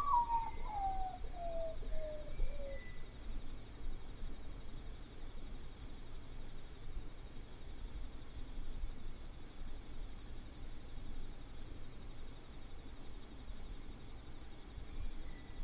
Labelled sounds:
Common Potoo (Nyctibius griseus)
- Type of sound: song
- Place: APA Capivari Monos, São Paulo, SP, Brazil
- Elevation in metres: 760
- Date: 2009-12-23 06:00